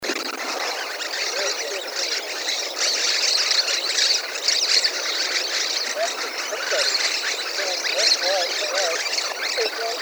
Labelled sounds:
Cliff Parakeet (Myiopsitta luchsi)
- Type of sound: call
- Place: Rio Mizque canyon mouth, W Saipina, Santa Cruz, Bolivia
- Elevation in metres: 1350
- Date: 2007-07-04 11:50
- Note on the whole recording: Natural vocalizations (a 'din') from 10+ perched birds in bromiliad-laden tree in arid cactus-thorn scrub habitat. Windy